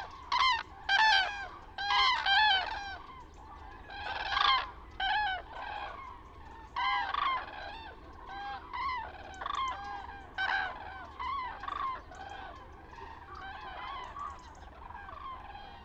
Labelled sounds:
Common Crane (Grus grus)